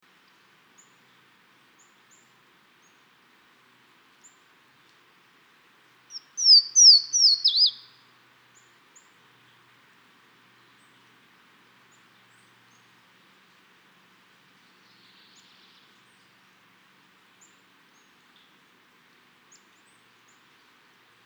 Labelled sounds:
Louisiana Waterthrush (Parkesia motacilla)
- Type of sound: song
- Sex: male
- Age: adult
- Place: Lancy Brook Wetlands Brookline / Mason, Hillsborough County, New Hampshire, United States
- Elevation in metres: 110
- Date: 2020-05-02 09:00